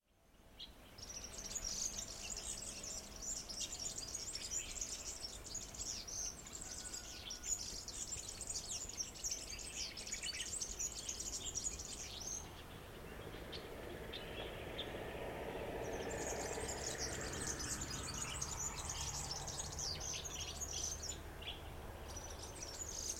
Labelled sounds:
European Serin (Serinus serinus)
- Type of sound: song
- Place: Province de Chtouka Ait Baha, Souss-Massa-Draâ, Morocco
- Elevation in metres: 20
- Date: 2015-12-22 11:30